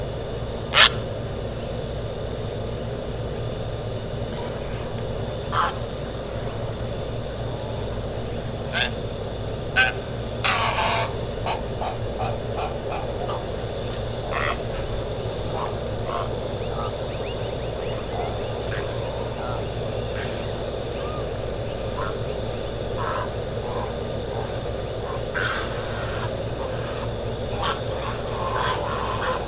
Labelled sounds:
Cocoi Heron (Ardea cocoi)
- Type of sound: Calls at roost
- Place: Apure, Hato el Cedral, Venezuela
- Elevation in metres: 80
- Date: 1992-10-31 19:20